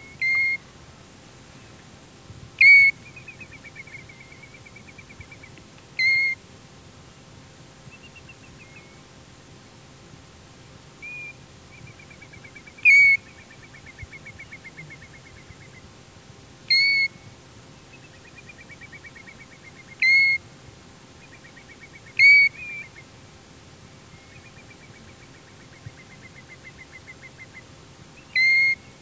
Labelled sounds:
European Golden Plover (Pluvialis apricaria)